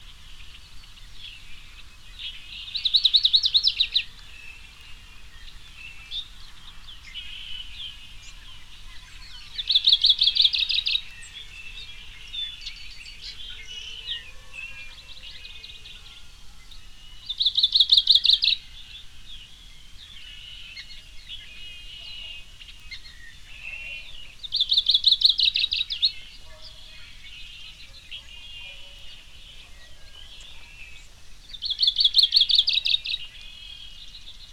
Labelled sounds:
Black-polled Yellowthroat (Geothlypis speciosa)